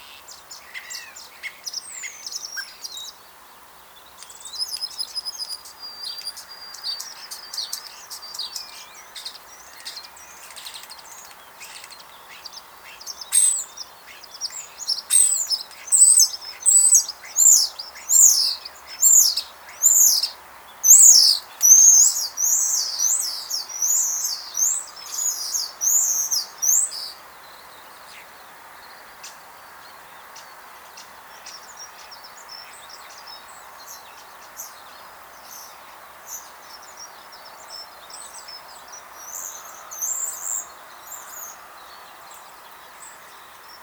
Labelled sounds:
Common Starling (Sturnus vulgaris)